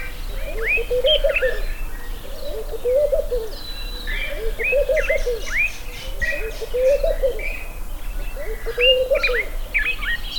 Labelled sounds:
Laughing Dove (Spilopelia senegalensis)
- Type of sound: song